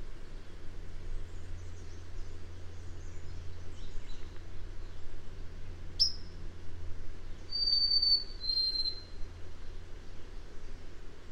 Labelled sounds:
White-throated Sparrow (Zonotrichia albicollis)